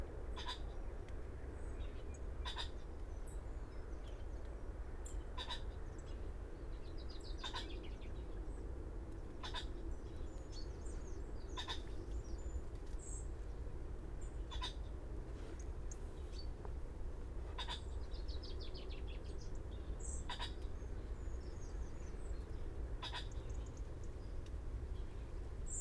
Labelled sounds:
Common Pheasant (Phasianus colchicus)
- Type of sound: call
- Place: Borough of Harrogate (near Brearton), North Yorkshire, England, United Kingdom
- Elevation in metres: 80
- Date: 2016-09-16 07:44